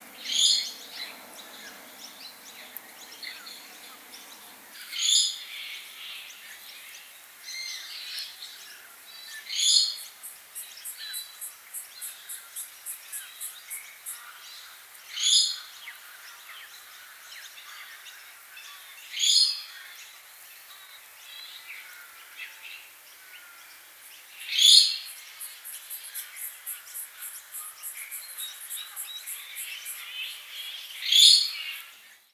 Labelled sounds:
Buff-banded Rail (Hypotaenidia philippensis)
- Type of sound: call
- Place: Centennial Park, Sydney, New South Wales, Australia
- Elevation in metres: 50
- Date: 2018-11-14 08:30
- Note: Bird calling from cover. Eventually it emerged. Grey-headed Flying-fox also present